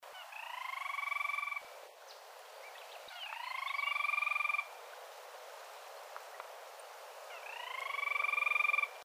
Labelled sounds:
Pale-bellied Tapaculo (Scytalopus griseicollis)
- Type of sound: song
- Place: Las Picotas, vereda Angosturas, California, Santander, Colombia
- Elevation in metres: 3200
- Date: 2009-06-03 06:13